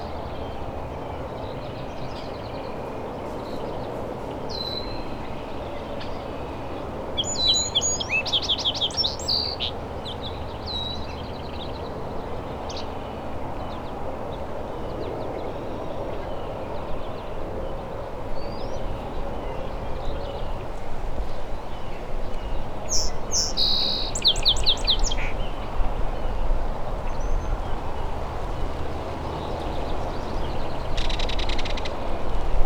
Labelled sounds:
Song Sparrow (Melospiza melodia)
- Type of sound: song